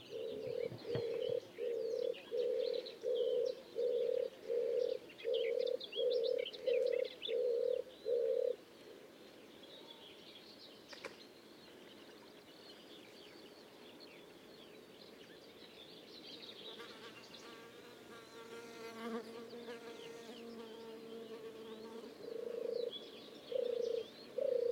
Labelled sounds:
European Turtle Dove (Streptopelia turtur)
- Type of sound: song
- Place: Horni Lipka, Kralicky Sneznik Mts., Eastern Bohemia, Czech Republic
- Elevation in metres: 650
- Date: 2008-07-03 6:17
- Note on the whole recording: Very excited male in presence of a female. Both bird are sitting in a solitery shrub in the field